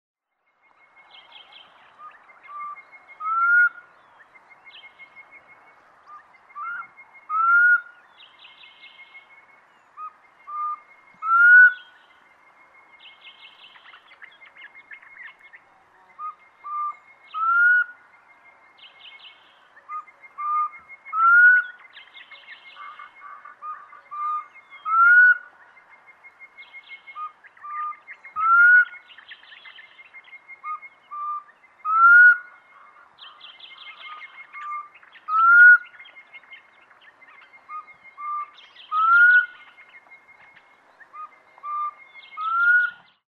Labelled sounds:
Black Cuckoo (Cuculus clamosus)
- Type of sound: song
- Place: Spioenkop Dam area, Kwazulu-Natal, South Africa
- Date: 2014-10-27 13:00